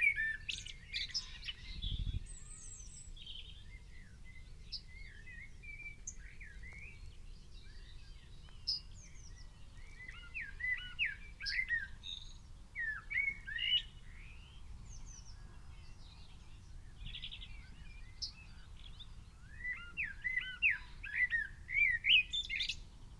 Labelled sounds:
Common Blackbird (Turdus merula)